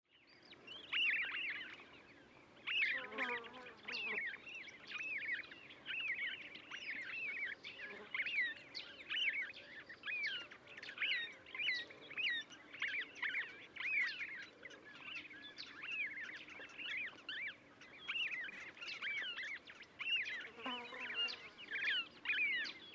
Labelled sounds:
Grey Hypocolius (Hypocolius ampelinus)
- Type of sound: call
- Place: Dez Protected Area, Iran
- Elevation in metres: 40
- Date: 2017-04-13 16:57